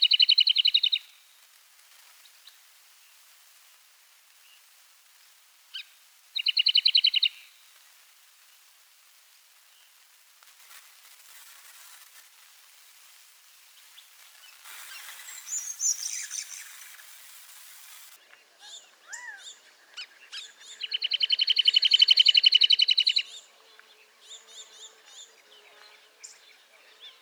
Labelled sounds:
Canyon Towhee (Melozone fusca)
- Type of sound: song